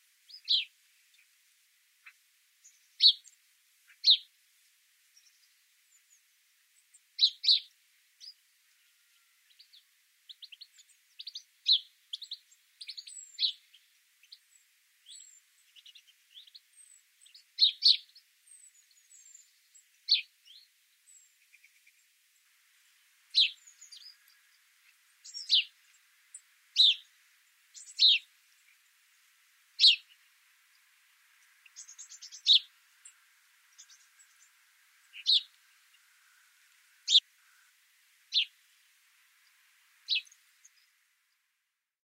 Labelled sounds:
House Sparrow (Passer domesticus)
- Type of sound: call